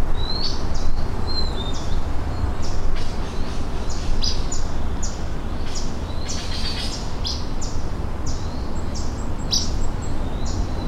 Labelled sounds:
Brown-capped Tyrannulet (Ornithion brunneicapillus)
- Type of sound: song
- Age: adult
- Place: Metropolitan Park, Panama city, Panama
- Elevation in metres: 100
- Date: 2016-10-28 07:35